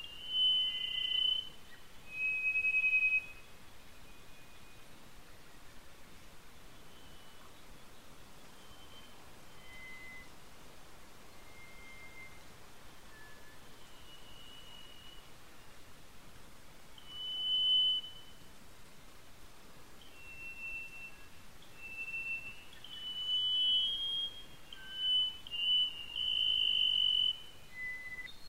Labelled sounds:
Rufous-throated Solitaire (Myadestes genibarbis)
- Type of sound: song